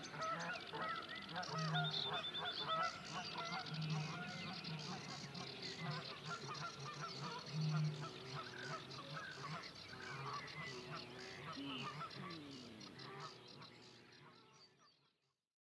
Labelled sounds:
Canada Goose (Branta canadensis)
- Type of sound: call